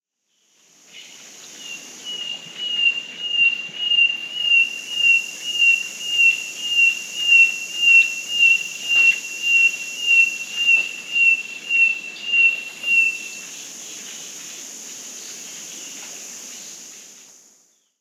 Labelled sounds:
Common Cicadabird (Edolisoma tenuirostre)
- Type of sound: song
- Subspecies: tenuirostre
- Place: Marrdja Boardwalk, Daintree National Park, Queensland, Australia
- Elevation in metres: 20
- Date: 2017-01-16 07:30